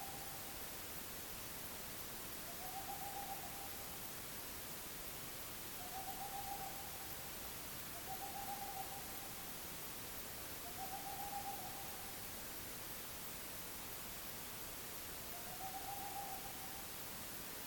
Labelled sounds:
Boreal Owl (Aegolius funereus)